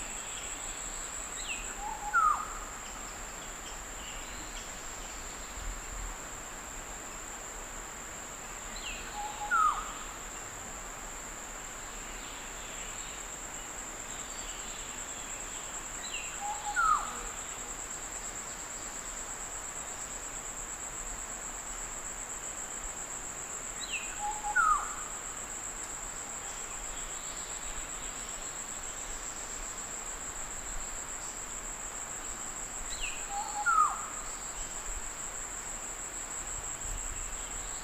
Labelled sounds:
Sao Tome Oriole (Oriolus crassirostris)
- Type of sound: song